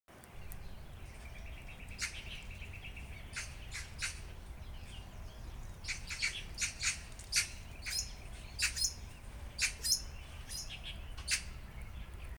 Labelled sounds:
Oriental Magpie (Pica serica)
- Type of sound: call
- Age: adult
- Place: Shanghai, Shang Hai Shi, China
- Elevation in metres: 6
- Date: 2022-03-27 08:56